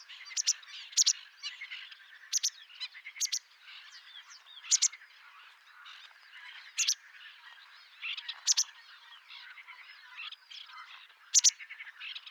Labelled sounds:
White Wagtail (Motacilla alba)
- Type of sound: flight call
- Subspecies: personata
- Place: Topar, Balkhash District, Almaty Province, Kazakhstan
- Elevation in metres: 360
- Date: 2009-05-15 09:30
- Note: Near lake edge. Normalised, 24dB HP filter at 1kHz